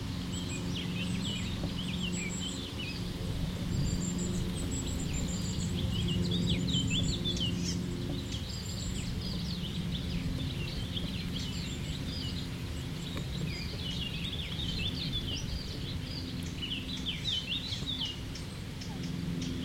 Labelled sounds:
Long-tailed Tit (Aegithalos caudatus)